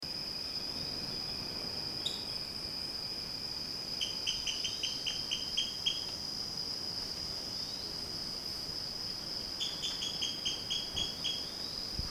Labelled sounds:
Scale-crested Pygmy Tyrant (Lophotriccus pileatus)
- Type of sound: song
- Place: RNA Arrierito Antioqueño, Anorí, Antioquia, Colombia
- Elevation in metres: 1800
- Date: 2016-04-08 08:00